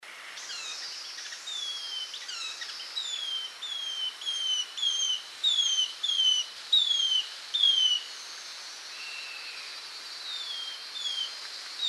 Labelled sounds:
Alagoas Antwren (Myrmotherula snowi)
- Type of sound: call, song
- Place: Estação Ecológica de Murici, Murici, Alagoas, Brazil
- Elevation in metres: 600
- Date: 2017-11-02 6:30
- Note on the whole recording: DCB 741-3